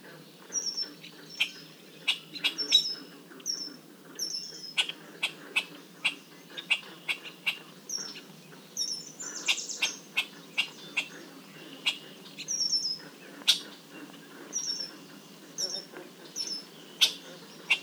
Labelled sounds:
Red-winged Blackbird (Agelaius phoeniceus)